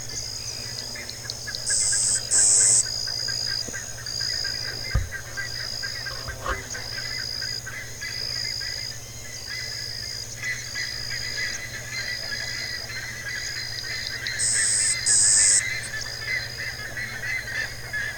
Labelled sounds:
Yellow-browed Sparrow (Ammodramus aurifrons)
- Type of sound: song
- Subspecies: apurensis
- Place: Apure, Hato el Cedral, Venezuela
- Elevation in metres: 80
- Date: 1992-11-01